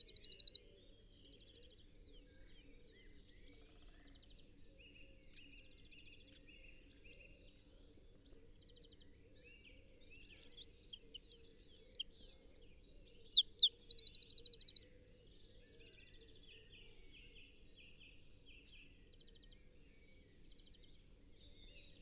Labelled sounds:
Eurasian Wren (Troglodytes troglodytes)
- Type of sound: song